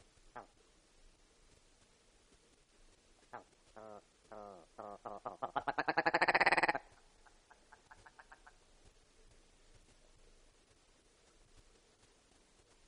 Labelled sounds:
Willow Ptarmigan (Lagopus lagopus)
- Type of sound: call